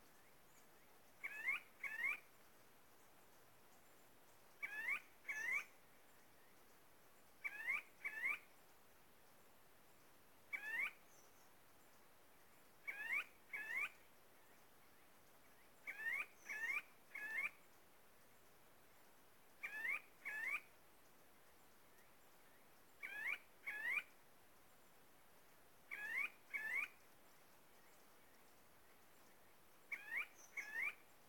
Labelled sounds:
Ruddy Foliage-gleaner (Clibanornis rubiginosus)
- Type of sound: call